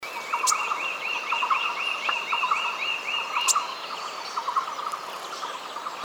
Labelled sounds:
Black-throated Sunbird (Aethopyga saturata)
- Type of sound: call
- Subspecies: johnsi
- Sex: male
- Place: Ta Nung Valley, Da Lat, Vietnam
- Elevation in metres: 1200
- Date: 2014-03-07 07:39